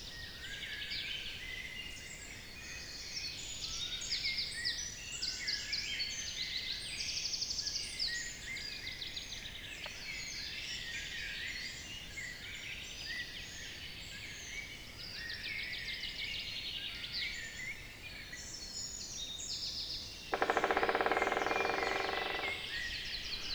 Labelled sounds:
White-backed Woodpecker (Dendrocopos leucotos)
- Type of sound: drumming